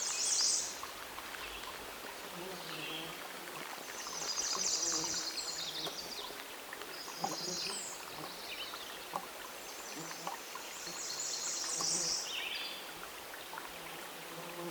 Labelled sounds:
American Redstart (Setophaga ruticilla)
- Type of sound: song